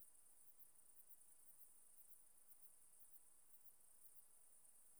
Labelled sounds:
Platycleis intermedia
- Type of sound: calling song
- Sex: male
- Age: adult
- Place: Andalusia, Granada, Mairena, Apartamentos El Cabo, Spain
- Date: 2022-07-07 22:19